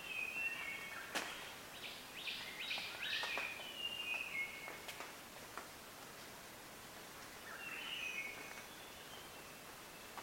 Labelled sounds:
Olive-flanked Ground Robin (Cossypha anomala)
- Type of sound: song